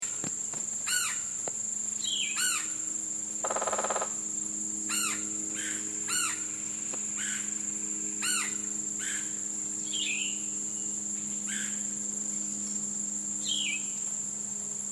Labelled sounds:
Red-headed Woodpecker (Melanerpes erythrocephalus)
- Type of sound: call, drumming
- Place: Tama (near Burlington), Des Moines, Iowa, United States
- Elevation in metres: 220
- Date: 2013-09-05 09:30
- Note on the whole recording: This was a family group of 4-5 birds issuing all variety of vocalizations while flying around chasing each other and foraging in the woods